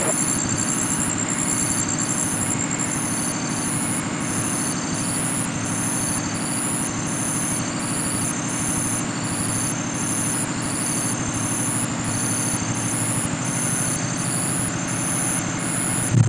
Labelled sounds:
Polionemobius taprobanense
- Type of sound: calling song
- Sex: male
- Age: adult
- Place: Selangor, Ulu Gombak Field Study Centre, 20 km NW Kuala Lumpur, Malaysia
- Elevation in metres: 260
- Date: 1981-03-12 19:00
- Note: Filename: dita8101.wav; tape no.: U22/81g